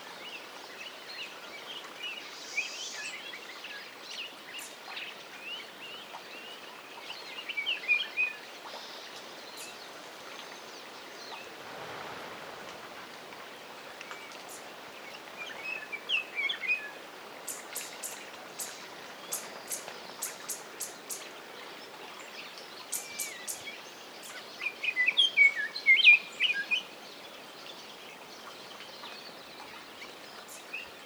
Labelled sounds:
Scott's Oriole (Icterus parisorum)